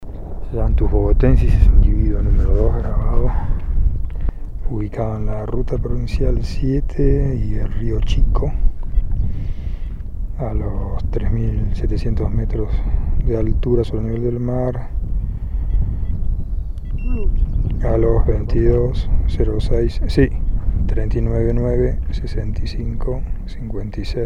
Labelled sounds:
Puna Pipit (Anthus brevirostris)
- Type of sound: song
- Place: Ruta 64 y Rio Chico, Jujuy, Argentina
- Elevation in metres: 3500
- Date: 2012-02-13 17:00
- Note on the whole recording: Flight display. Área de pasto de suelo húmedo de 10-15 cm. Despliegue completo con las grabaciones anteriores